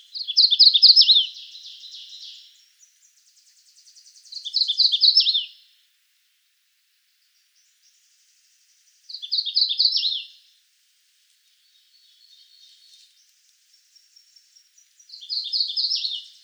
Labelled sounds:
Magnolia Warbler (Setophaga magnolia)
- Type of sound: song